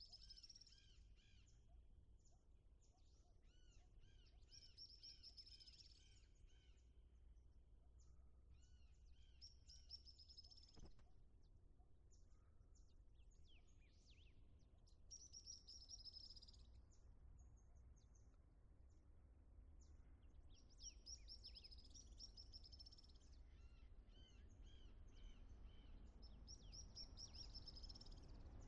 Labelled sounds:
Stripe-crowned Spinetail (Cranioleuca pyrrhophia)
- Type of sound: song